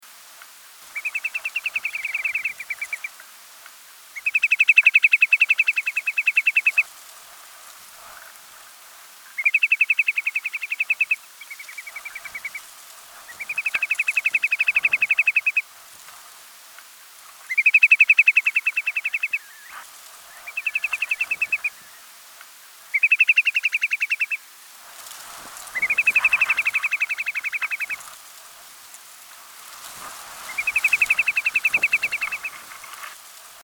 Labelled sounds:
Hudsonian Whimbrel (Numenius hudsonicus)
- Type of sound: song
- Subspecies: hudsonicus
- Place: Nome-Kougarok Road, Nome, Alaska, United States
- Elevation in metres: 100
- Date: 2015-06-01 10:15